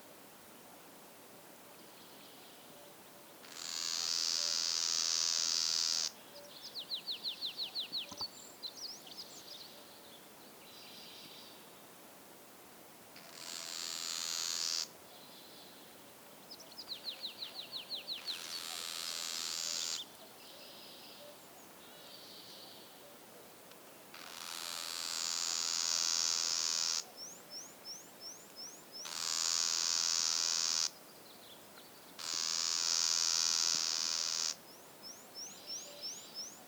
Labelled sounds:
Chinese Bush Warbler (Locustella tacsanowskia)
- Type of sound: song